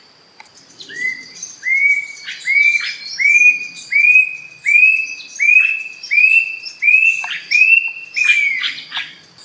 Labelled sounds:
Grey-hooded Attila (Attila rufus)
- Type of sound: song
- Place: São Francisco do Sul, Estrada Eduardo Ledoux, Santa Catarina, Brazil
- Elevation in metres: 20
- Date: 2022-05-15 8:32